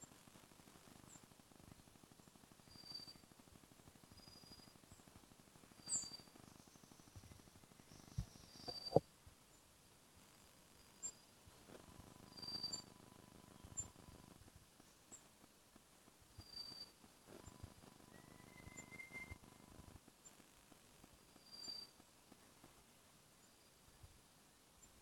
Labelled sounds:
Olive-backed Pipit (Anthus hodgsoni)
- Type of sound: call
- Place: Jiji Township, Nantou County, Taiwan Province, Taiwan
- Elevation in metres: 1300
- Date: 2022-01-04 08:00
- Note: 0:05